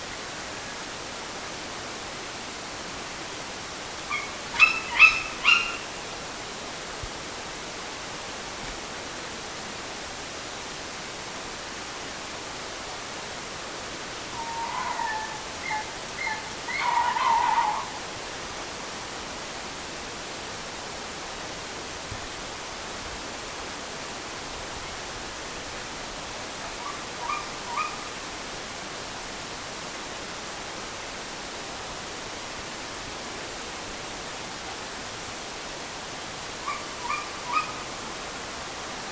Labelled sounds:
Tawny Owl (Strix aluco)
- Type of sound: call
- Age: adult
- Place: Franche, Worcestershire, England, United Kingdom
- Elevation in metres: 50
- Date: 2021-08-24 02:30
- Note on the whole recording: No modification or filtering. Recorded with a Olypus WS852 handheld recorder. Bird calling c25m away from mature Oak tree in back garden